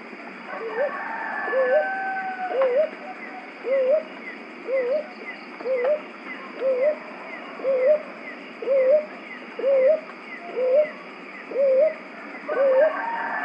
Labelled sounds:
Brown Hawk-Owl (Ninox scutulata)
- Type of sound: song